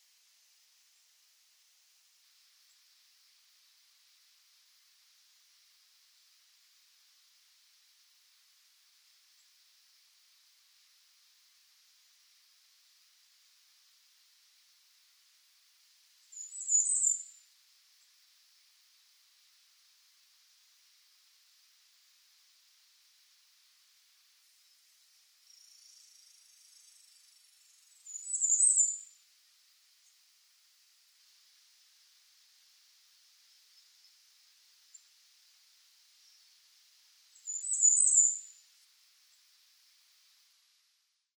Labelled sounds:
Bay-breasted Warbler (Setophaga castanea)
- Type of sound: song